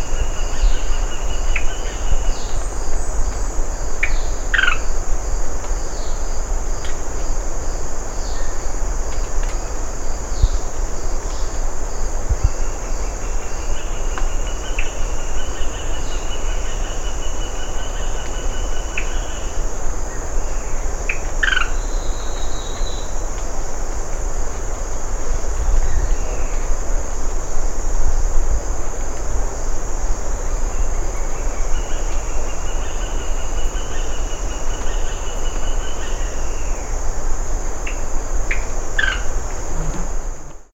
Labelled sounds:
Rusty-fronted Tody-Flycatcher (Poecilotriccus latirostris)
- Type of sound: call?